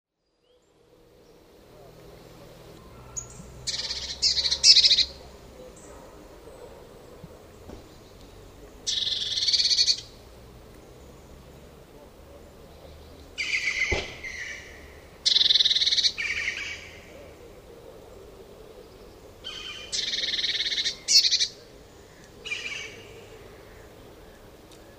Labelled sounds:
Eurasian Blue Tit (Cyanistes caeruleus)
- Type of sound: call
- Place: Ispra, Provincia di Varese, Lombardia, Italy
- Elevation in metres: 200
- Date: 2016-09-25 13:03